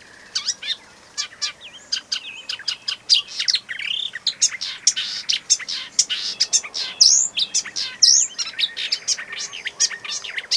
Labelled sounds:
Marsh Warbler (Acrocephalus palustris)
- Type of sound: song